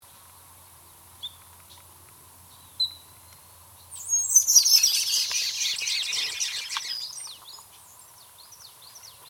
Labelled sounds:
Abert's Towhee (Melozone aberti)
- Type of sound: call, duet
- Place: Laguna Division Conservation Area, Yuma County, Arizona, United States
- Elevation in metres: 50
- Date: 2021-04-13 09:00
- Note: About 7m away in willows bordering dense cattail marsh